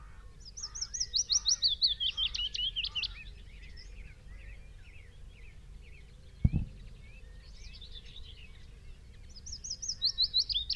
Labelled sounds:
Willow Warbler (Phylloscopus trochilus)
- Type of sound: song